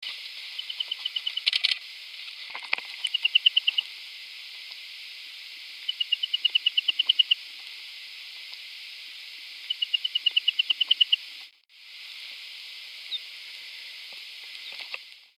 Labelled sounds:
Cricket Warbler (Spiloptila clamans)
- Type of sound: call, song
- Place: KM60 from Aousserd, Aousserd Road, Western Sahara, Morocco
- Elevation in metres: 290
- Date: 2012-01-28 11:10